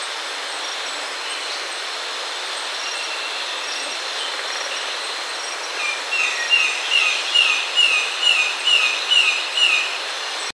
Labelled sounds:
Checker-throated Woodpecker (Chrysophlegma mentale)
- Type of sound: song